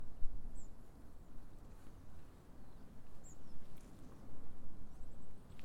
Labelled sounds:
Olive-backed Pipit (Anthus hodgsoni)
- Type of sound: flight call
- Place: Carolles, Manche, Normandie, France
- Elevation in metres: 40
- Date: 2019-10-30 09:00